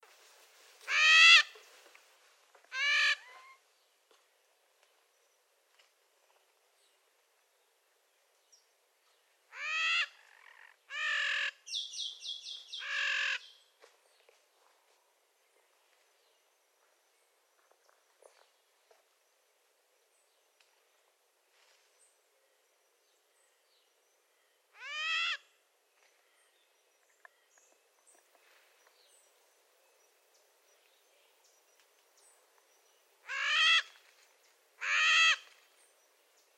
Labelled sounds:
Black-billed Amazon (Amazona agilis)
- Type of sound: call
- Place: Ecclesdown Rd, Jamaica
- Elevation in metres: 300
- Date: 2016-03-09 14:30